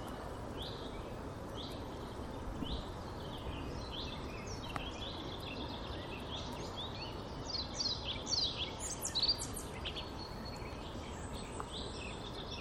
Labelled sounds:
European Pied Flycatcher (Ficedula hypoleuca)
- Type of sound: song